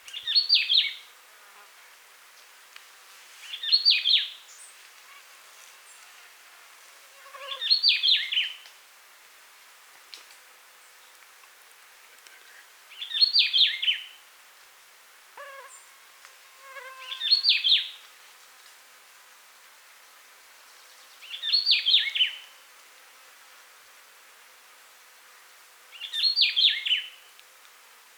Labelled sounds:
Puerto Rican Vireo (Vireo latimeri)
- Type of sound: song
- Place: Bosque Estatal De Guánica, Puerto Rico
- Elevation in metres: 160
- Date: 2016-11-10 10:00
- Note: Bird nearby but hidden from view in dense tree